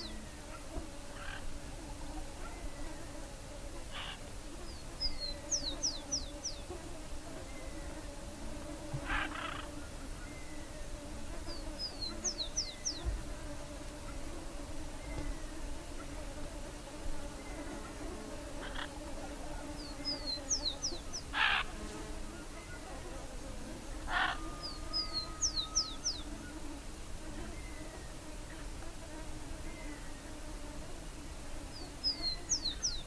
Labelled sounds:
Rufous-collared Sparrow (Zonotrichia capensis)